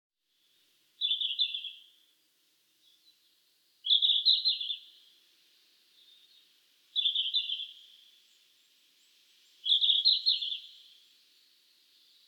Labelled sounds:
Red-flanked Bluetail (Tarsiger cyanurus)